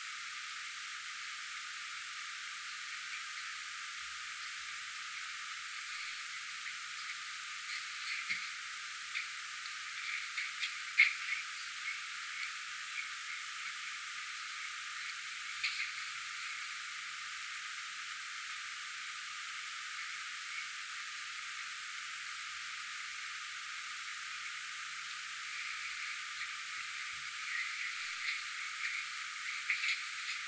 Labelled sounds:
Poecilimon pulcher
- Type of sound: calling song